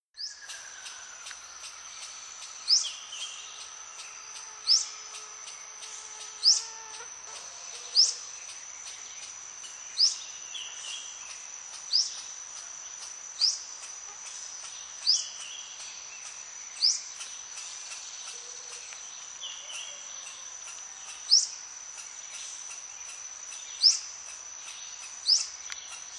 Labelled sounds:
Salvadori's Antwren (Myrmotherula minor)
- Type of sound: call
- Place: Sesmarias, Ubatuba, São Paulo, Brazil
- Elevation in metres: 150
- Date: 2016-12-29 06:41
- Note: Indivíduo macho encontrado na vegetação fechada de um emaranhado de bambus cipó , à média altura , no sub-bosque de uma mata ciliar que cobre um pequeno córrego florestal encachoeirado , num trecho de Mata Atlântica de encosta à cerca de 150 metros de altitude . O local tem muita alteração causada por ações humanas , como desmatamento e caça ilegal , mas mesmo assim esta rara e delicada espécie é residente do local , tendo sido registrada no mesmo trecho outras 3 vezes . No dia da gravação , o dia ainda estava amanhecendo e por isso estava muito escuro no interior da mata . Mas foi um dia bem ensolarado e com temperatura perto dos 33°C . Há um som não mencionado na sessão "especies ao fundo" , por se tratar de um esquilo (Sciurus sp.) , som este constante durante todo o trecho da gravação